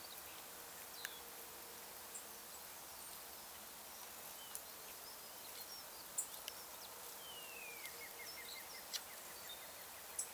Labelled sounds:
Song Thrush (Turdus philomelos)